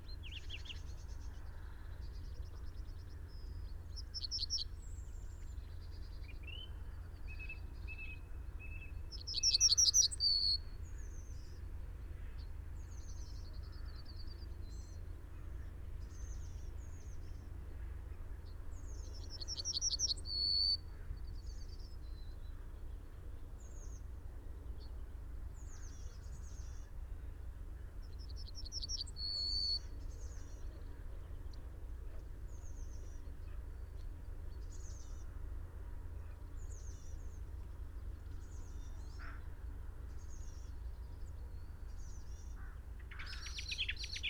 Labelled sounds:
Yellowhammer (Emberiza citrinella)
- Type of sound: song